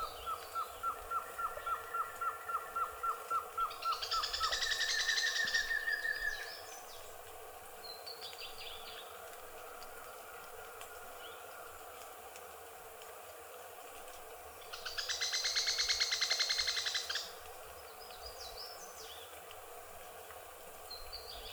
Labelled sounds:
Buff-browed Foliage-gleaner (Syndactyla rufosuperciliata)
- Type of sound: song